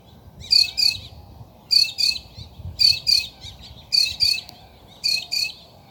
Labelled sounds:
Magpie-lark (Grallina cyanoleuca)
- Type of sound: song
- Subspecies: neglecta
- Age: adult
- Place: Charles Darwin University, Darwin Municipality, Northern Territory, Australia
- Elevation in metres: 10
- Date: 2021-06-04 07:38